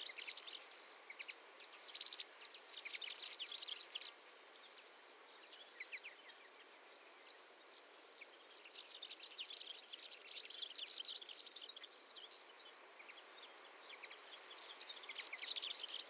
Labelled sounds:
European Serin (Serinus serinus)
- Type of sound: song